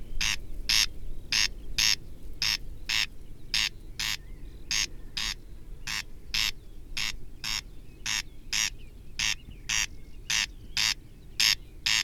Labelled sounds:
Corn Crake (Crex crex)
- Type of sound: song